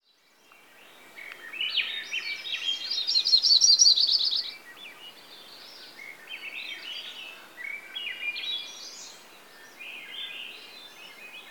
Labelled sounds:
Swainson's Thrush (Catharus ustulatus)
- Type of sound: song
- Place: Economy Falls, Trailhead, Canada
- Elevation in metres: 110
- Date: 2020-06-30 19:31